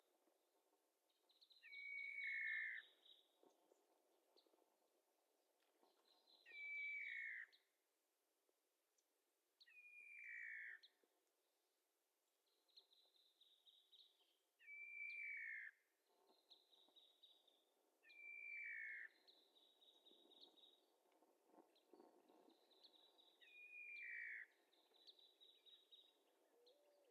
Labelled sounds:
Giant Antshrike (Batara cinerea)
- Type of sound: call
- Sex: male
- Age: adult
- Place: Estancia Perforacion, Santa Cruz dept., Bolivia
- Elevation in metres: 480
- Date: 2021-07-01 08:28